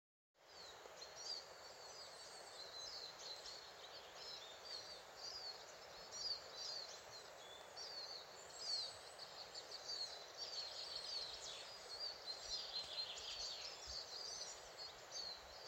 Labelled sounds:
Eurasian Siskin (Spinus spinus)
- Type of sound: song
- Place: San Giovanni in Fiore, Province of Cosenza, Calabria, Italy
- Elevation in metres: 1400
- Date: 2022-03-28 13:58